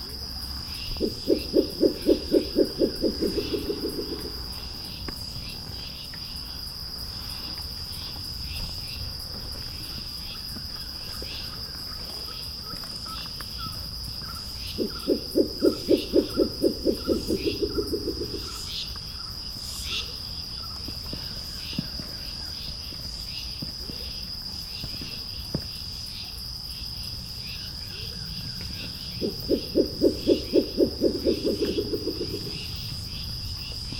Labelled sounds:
Spectacled Owl (Pulsatrix perspicillata)
- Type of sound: song